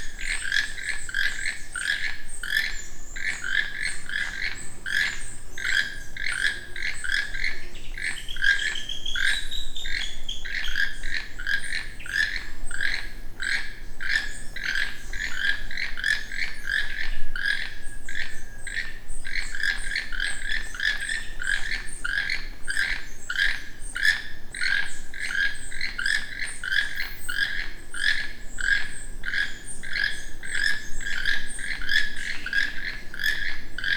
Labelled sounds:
Keel-billed Toucan (Ramphastos sulfuratus)
- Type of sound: song